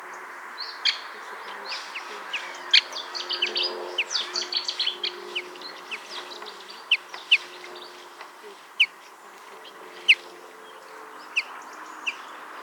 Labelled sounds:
Common Chaffinch (Fringilla coelebs)
- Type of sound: flight call, migration call
- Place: Trappes, Yvelines, Île-de-France, France
- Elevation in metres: 160
- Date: 2017-09-16 07:30